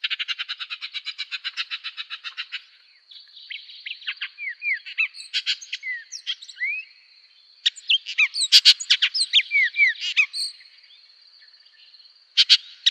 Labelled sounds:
Bullock's Oriole (Icterus bullockii)